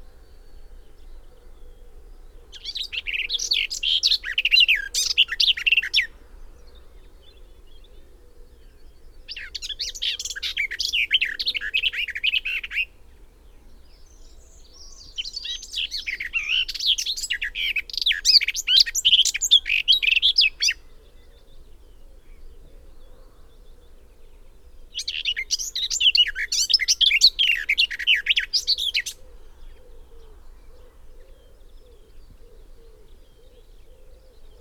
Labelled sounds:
Garden Warbler (Sylvia borin)
- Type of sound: song